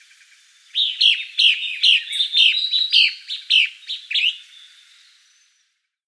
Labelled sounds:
Pacific Elaenia (Myiopagis subplacens)